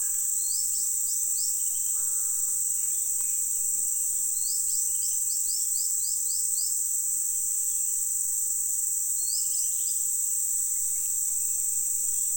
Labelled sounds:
Red-throated Sunbird (Anthreptes rhodolaemus)
- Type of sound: song
- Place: SAFE project, Sabah, Borneo, Malaysia
- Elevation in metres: 403
- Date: 2018-03-08 12:06
- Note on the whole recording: Bird not seen, but it sounds strongly like the recording XC192501. Please correct me if I'm wrong